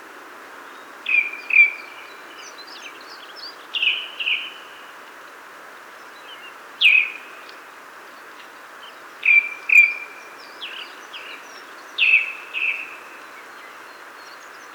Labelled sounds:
Ring Ouzel (Turdus torquatus)
- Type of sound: song